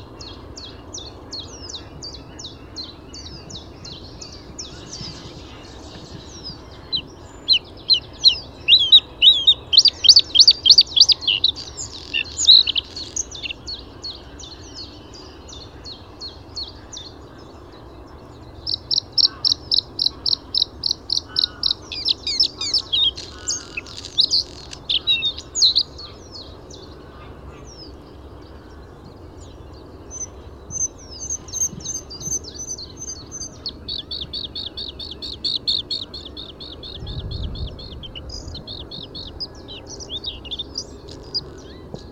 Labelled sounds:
Bluethroat (Luscinia svecica)
- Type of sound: song